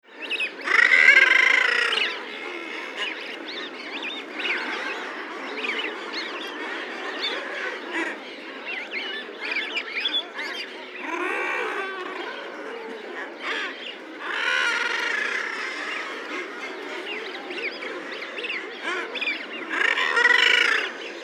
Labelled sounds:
Common Murre (Uria aalge)
- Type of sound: call
- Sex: female, male
- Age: juvenile
- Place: Stora Karlsö, Gotland, Sweden
- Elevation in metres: 30
- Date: 2018-07-07 07:43
- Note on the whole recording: Adult and juvenil bird on breeding clif. Higt pitch call is juvenil